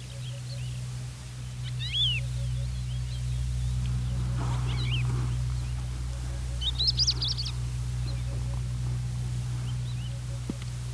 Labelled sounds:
Thekla's Lark (Galerida theklae)